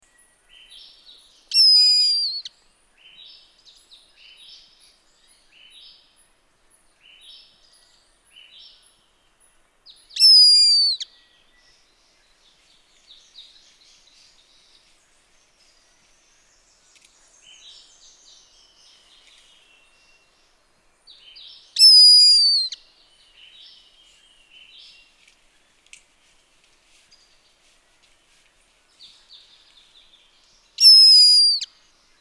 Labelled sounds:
White-rumped Hawk (Parabuteo leucorrhous)
- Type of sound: call
- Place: Chical road, Carchi, Ecuador
- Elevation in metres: 2150
- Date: 2011-08-01 07:45